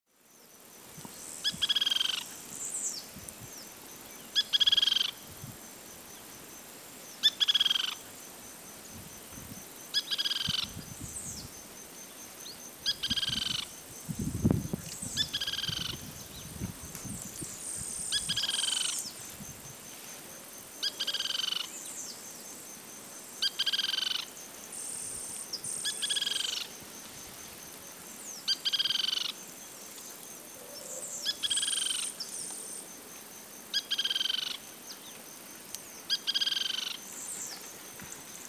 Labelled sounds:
Dark-breasted Spinetail (Synallaxis albigularis)
- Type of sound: song
- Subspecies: albigularis
- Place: ACM Riberas del Zamora, Limón Indanza, Morona Santiago, Ecuador
- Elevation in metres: 650
- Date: 2014-01-22 10:30